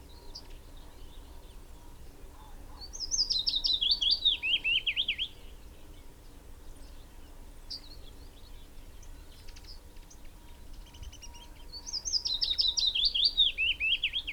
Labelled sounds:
Willow Warbler (Phylloscopus trochilus)
- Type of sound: song